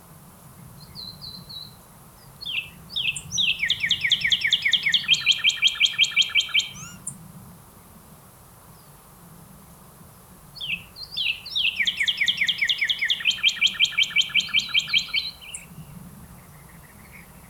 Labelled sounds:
Northern Cardinal (Cardinalis cardinalis)
- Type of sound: song